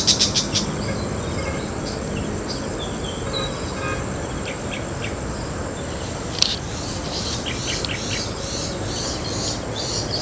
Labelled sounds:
Brown Shrike (Lanius cristatus)
- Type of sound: call